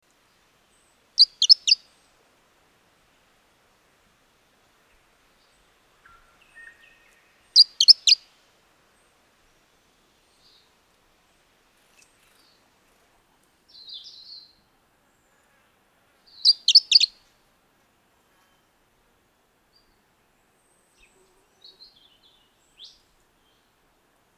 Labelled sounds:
Pink Robin (Petroica rodinogaster)
- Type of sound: song
- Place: Bruny Island State Forest--above Mavista, Tasmania, Australia
- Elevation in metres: 220
- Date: 2016-01-22 11:30
- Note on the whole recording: songs from a male bird perched at eye-level in very dense mixed woodland near a small creek